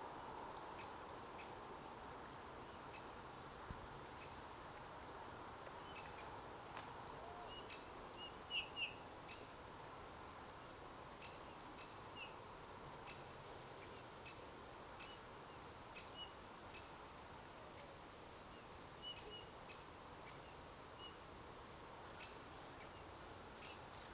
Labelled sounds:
Eurasian Bullfinch (Pyrrhula pyrrhula)
- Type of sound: call